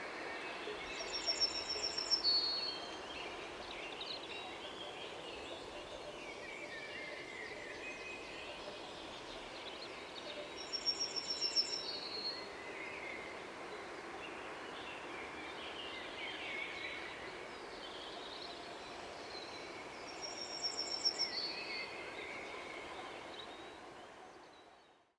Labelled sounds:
Yellowhammer (Emberiza citrinella)
- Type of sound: song